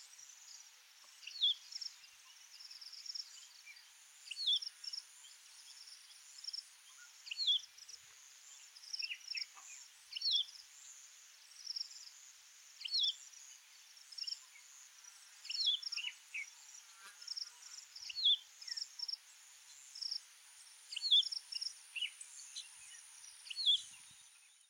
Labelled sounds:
Yellow-throated Longclaw (Macronyx croceus)
- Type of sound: call